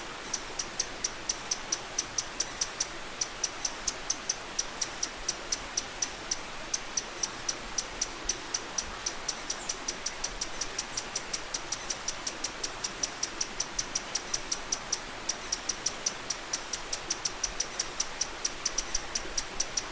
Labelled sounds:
Violet-capped Woodnymph (Thalurania glaucopis)
- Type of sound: call